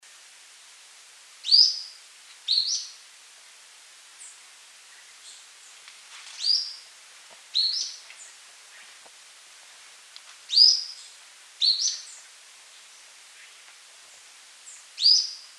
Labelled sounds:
Grey-bellied Spinetail (Synallaxis cinerascens)
- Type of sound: song
- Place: Ouro Branco, Minas Gerais, Brazil
- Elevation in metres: 1280
- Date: 2012-07-03 11:15
- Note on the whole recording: DCB 658-5